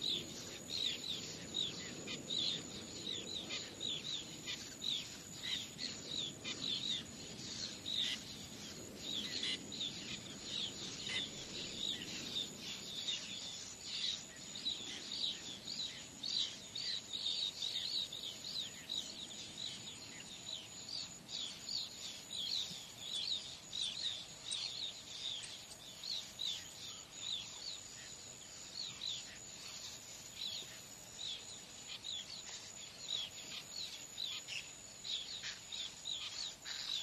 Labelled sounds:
Whiskered Tern (Chlidonias hybrida)